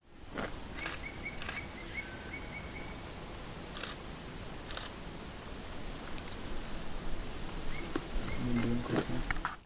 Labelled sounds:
Black-and-white Hawk-Eagle (Spizaetus melanoleucus)
- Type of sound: song
- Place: Almeirim, Pará, Brazil
- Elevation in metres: 100
- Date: 2017-05-17 10:10
- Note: Bird observed in flight carrying a prey (bird)